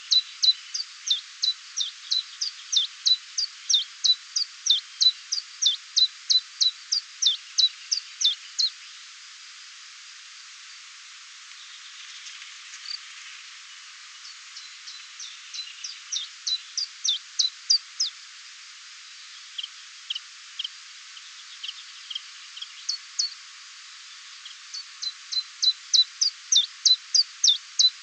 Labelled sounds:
Common Chiffchaff (Phylloscopus collybita)
- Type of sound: song